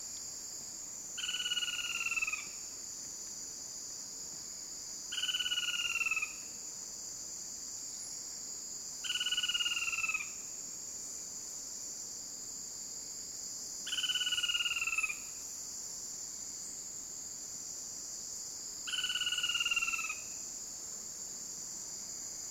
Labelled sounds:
Chestnut-crowned Foliage-gleaner (Automolus rufipileatus)
- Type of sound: song
- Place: Saul, St Laurent Du Maroni, French Guiana
- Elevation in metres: 210
- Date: 2012-09-13 09:41
- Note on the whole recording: Distance to mic. 7m. Different bird from XC114279. Response to playback of own natural vocalisations